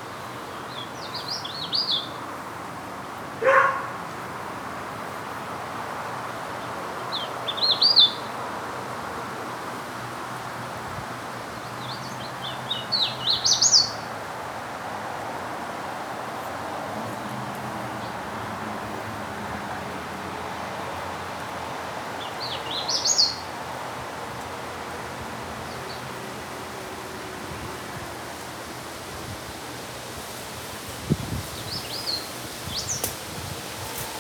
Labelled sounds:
Hooded Warbler (Setophaga citrina)
- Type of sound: song